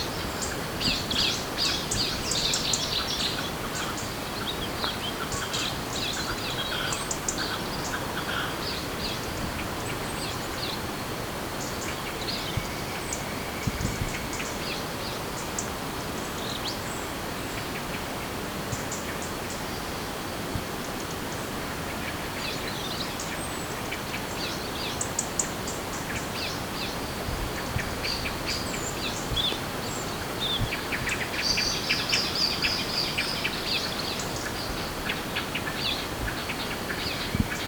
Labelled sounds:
Common Blackbird (Turdus merula)
- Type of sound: alarm call, call, flight call
- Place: Vila Nova de Cacela (near Tavira), Vila Real de Santo António, Faro, Portugal
- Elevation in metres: 0
- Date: 2019-03-11 18:52